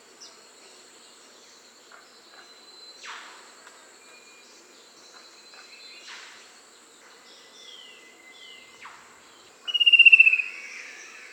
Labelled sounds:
Fan-tailed Cuckoo (Cacomantis flabelliformis)
- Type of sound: song